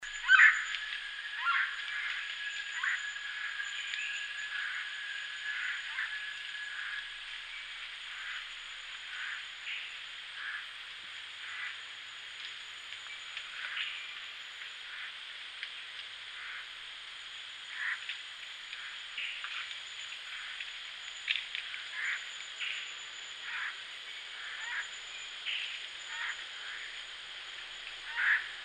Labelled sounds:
Trumpet Manucode (Phonygammus keraudrenii)
- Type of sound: call
- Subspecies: jamesii
- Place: Kiunga-Tabubil road, km 17, Western Province, Papua New Guinea
- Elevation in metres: 70
- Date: 2007-06-23 16:02
- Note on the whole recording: Filtered for low noise. People talking